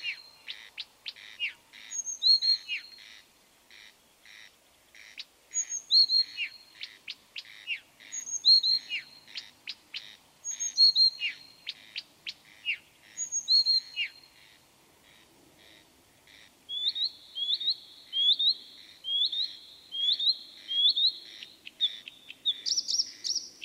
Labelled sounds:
Blyth's Reed Warbler (Acrocephalus dumetorum)
- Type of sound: song